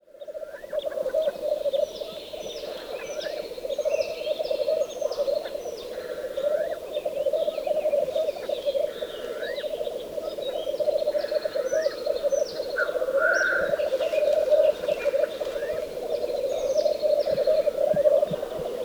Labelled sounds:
Black Grouse (Lyrurus tetrix)
- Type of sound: song
- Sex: male
- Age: adult
- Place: Stora Bötet, Nyköping, Sweden
- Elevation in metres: 60
- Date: 2023-04-20 06:00